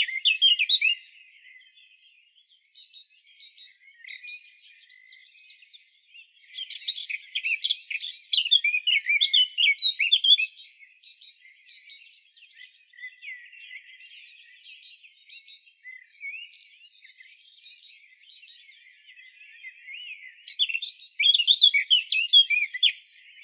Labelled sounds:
Eurasian Blackcap (Sylvia atricapilla)
- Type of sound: song